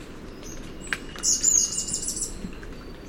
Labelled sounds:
Orange-crowned Fairywren (Clytomyias insignis)
- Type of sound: call
- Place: Near Yabogema, Ibele trail, Papua, Indonesia
- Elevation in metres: 2700
- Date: 2017-10-04 09:00